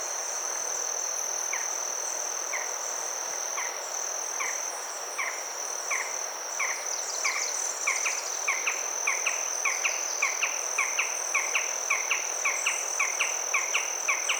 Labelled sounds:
Long-tailed Tapaculo (Scytalopus micropterus)
- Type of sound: song
- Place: Tabaconas District (near Tamborapa Pueblo), San Ignacio, Cajamarca, Peru
- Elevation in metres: 1900
- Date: 2023-12-19 09:00